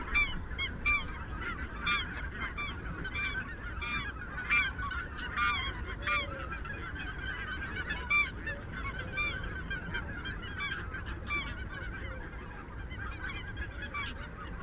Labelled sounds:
Greater White-fronted Goose (Anser albifrons)
- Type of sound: call
- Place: NP Hortobagy, Hungary
- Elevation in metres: 110
- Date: 2010-03-19 18:10
- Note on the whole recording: Flock of 2000 geese on a grassland and flying away